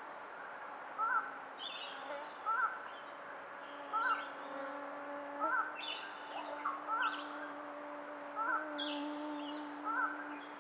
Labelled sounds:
Highland Tinamou (Nothocercus bonapartei)
- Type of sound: song